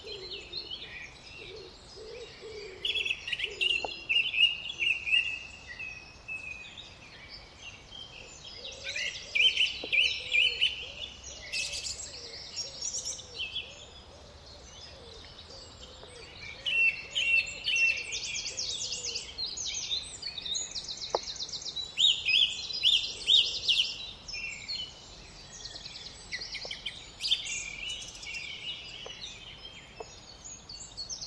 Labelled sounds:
Song Thrush (Turdus philomelos)
- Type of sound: song